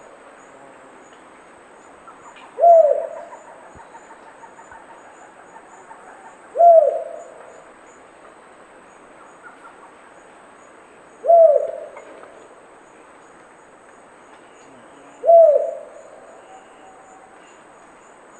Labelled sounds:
Rufous-winged Ground Cuckoo (Neomorphus rufipennis)
- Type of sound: song